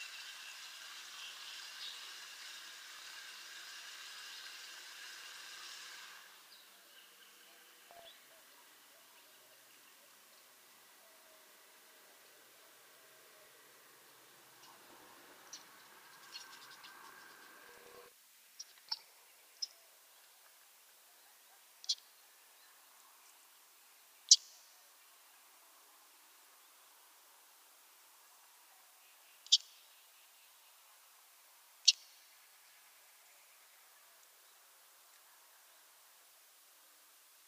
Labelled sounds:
Belding's Yellowthroat (Geothlypis beldingi)
- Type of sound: call